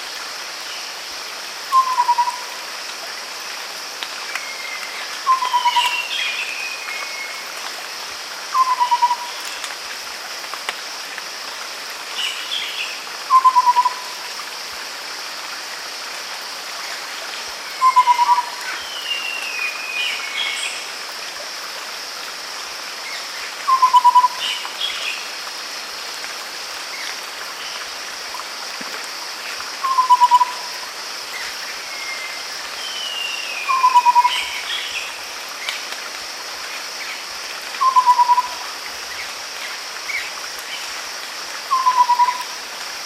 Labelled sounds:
Sri Lanka Scimitar Babbler (Pomatorhinus melanurus)